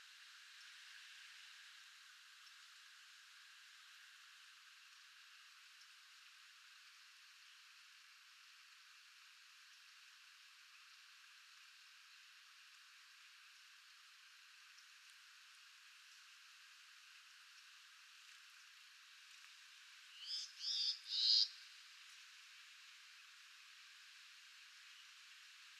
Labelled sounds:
Hutton's Vireo (Vireo huttoni)